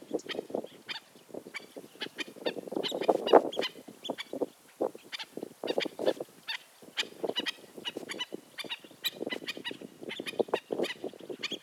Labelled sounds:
Black-necked Stilt (Himantopus mexicanus)
- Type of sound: call